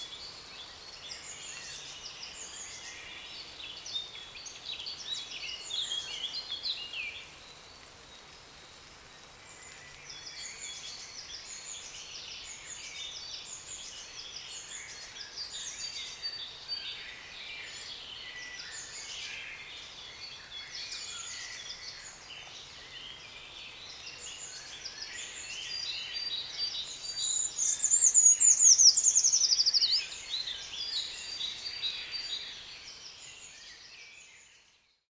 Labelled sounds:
Eurasian Treecreeper (Certhia familiaris)
- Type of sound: song